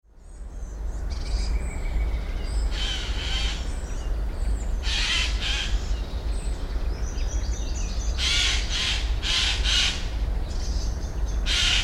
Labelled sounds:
Eurasian Jay (Garrulus glandarius)
- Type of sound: alarm call, imitation
- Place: Sisalde, Ames, A Coruña, Galicia, Spain
- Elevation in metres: 30
- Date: 2020-06-18 09:30